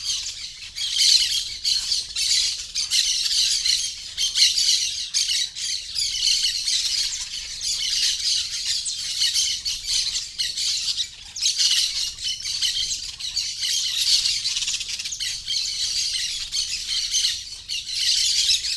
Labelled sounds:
Yellow-chevroned Parakeet (Brotogeris chiriri)
- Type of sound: song